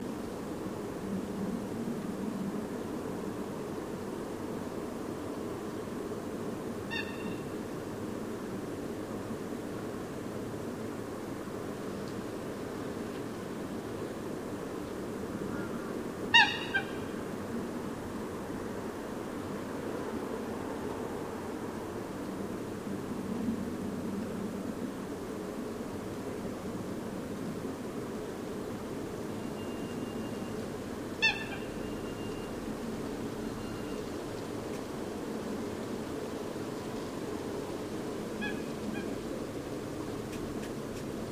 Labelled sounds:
Eurasian Coot (Fulica atra)
- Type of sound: call, nocturnal flight call
- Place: Driel, Overbetuwe, Gelderland, Netherlands
- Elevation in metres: 10
- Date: 2018-05-03 23:30